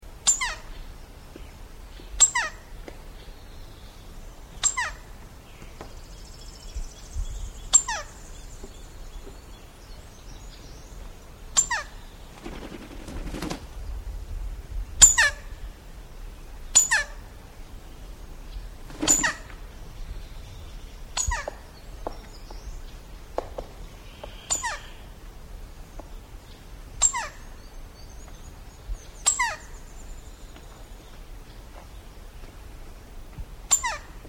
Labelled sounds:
Cream-backed Woodpecker (Campephilus leucopogon)
- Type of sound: alarm call
- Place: Río Achirales, Tariquia, Tarija, Bolivia
- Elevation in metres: 1730
- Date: 1992-10-04